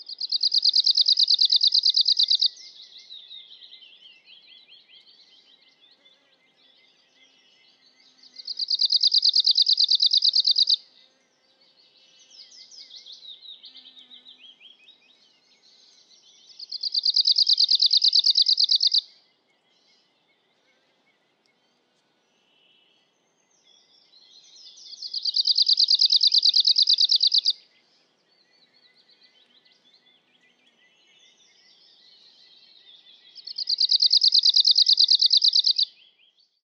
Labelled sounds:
Arctic Warbler (Phylloscopus borealis)
- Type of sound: song